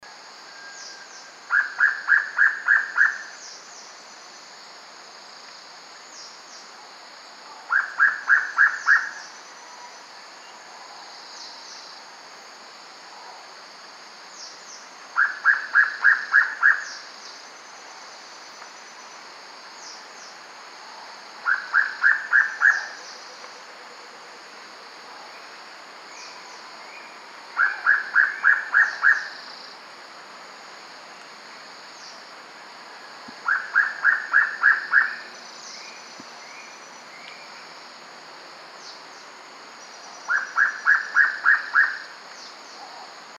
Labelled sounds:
Azure-breasted Pitta (Pitta steerii)
- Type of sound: song
- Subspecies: coelestis
- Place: Trail to plateau, Samar National Park HQ, Eastern Visayas, Philippines
- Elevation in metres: 260
- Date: 2020-02-17 16:46
- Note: Same bird as XC617069